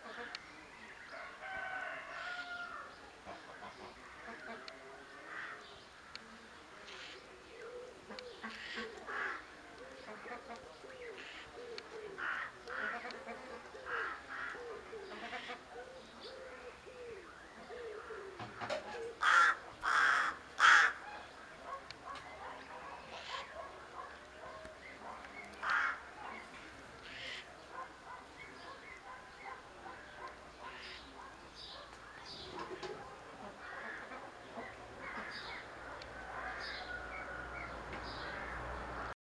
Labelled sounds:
Eurasian Jay (Garrulus glandarius)
- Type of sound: call